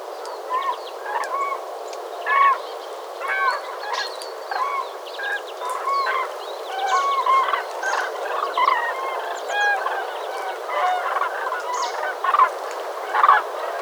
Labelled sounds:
Common Crane (Grus grus)
- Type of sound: flight call